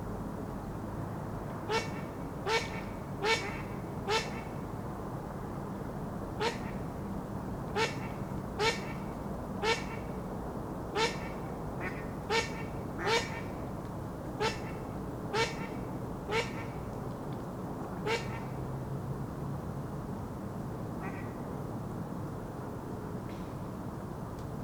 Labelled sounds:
Mallard (Anas platyrhynchos)
- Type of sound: autumn call